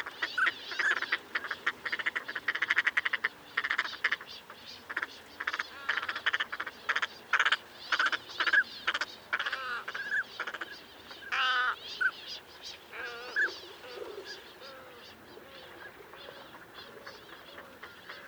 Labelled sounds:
Northern Pintail (Anas acuta)
- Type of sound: call